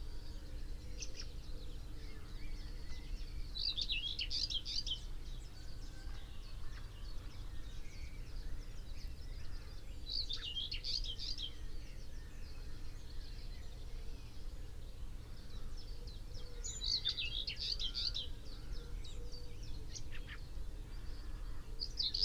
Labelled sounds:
Common Whitethroat (Curruca communis)
- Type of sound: song